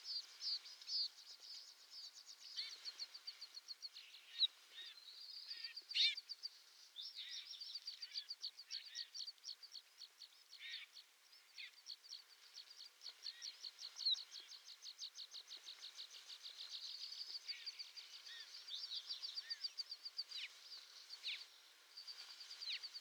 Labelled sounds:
White-winged Snowfinch (Montifringilla nivalis)
- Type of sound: alarm call, call, flight call
- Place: Le Reposoir, Haute-Savoie, Auvergne-Rhône-Alpes, France
- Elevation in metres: 2100
- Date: 2020-06-08 7:00